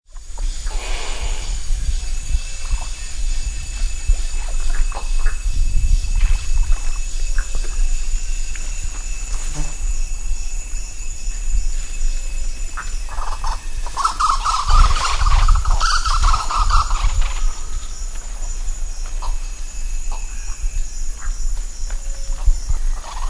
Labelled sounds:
Greater Ani (Crotophaga major)
- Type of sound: song?
- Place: ARCC, Madre de Dios, Peru
- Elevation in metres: 250
- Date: 2010-11-05 17:50
- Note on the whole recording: Small group (4-5?) at edge of oxbow lake. What a noise!